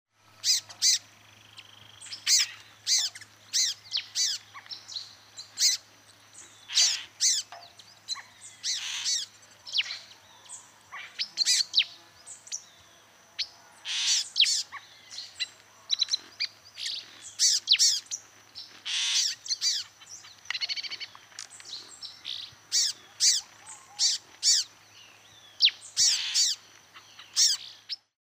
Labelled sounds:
Red-legged Honeycreeper (Cyanerpes cyaneus)